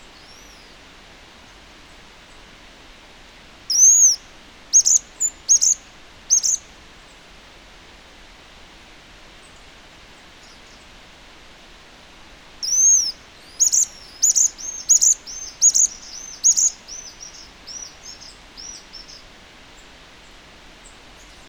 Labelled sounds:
Slaty-backed Chat-Tyrant (Ochthoeca cinnamomeiventris)
- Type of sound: song